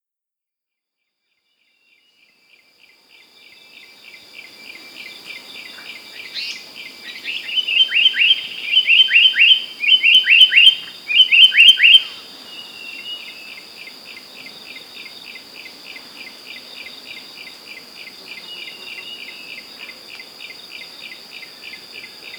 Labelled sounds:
Red-bellied Paradise Flycatcher (Terpsiphone rufiventer)
- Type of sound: song
- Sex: male
- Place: Burahya, Kabarole, Western Region, Uganda
- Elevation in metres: 1500
- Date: 2019-06-18 17:30
- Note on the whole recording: High Pass Filter (24dB/200Hz)